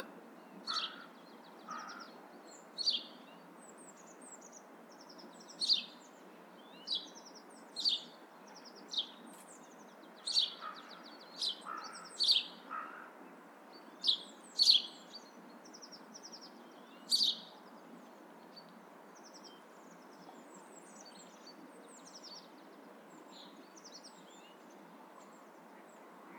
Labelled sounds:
House Sparrow (Passer domesticus)
- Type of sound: call